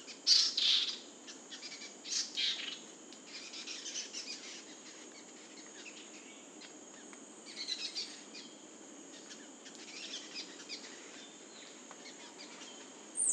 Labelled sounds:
Pin-striped Tit-Babbler (Mixornis gularis)